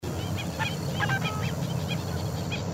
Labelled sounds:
Coscoroba Swan (Coscoroba coscoroba)
- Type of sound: call
- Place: Dique do Furadinho, Cubatão, São Paulo, Brazil
- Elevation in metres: 10
- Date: 2013-11-06 07:00